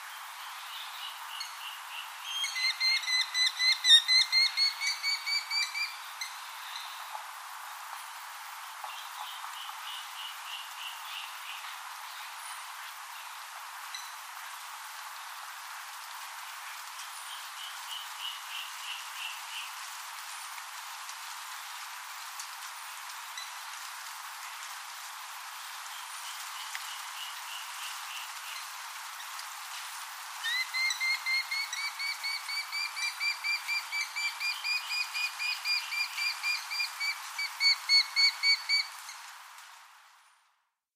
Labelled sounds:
Bat Falcon (Falco rufigularis)
- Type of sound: call